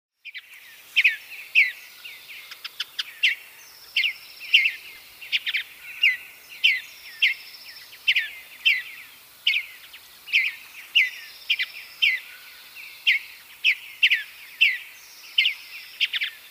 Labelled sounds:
Western Bluebird (Sialia mexicana)
- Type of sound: call, flight call
- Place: Morris Ranch Rd, Mount Laguna, San Diego County, California, United States
- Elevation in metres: 1800
- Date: 2020-04-29 05:28
- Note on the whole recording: dawn, many flying over with some perching nearby